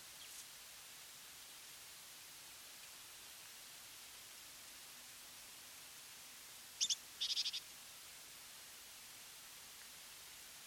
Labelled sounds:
Great Tit (Parus major)
- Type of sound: call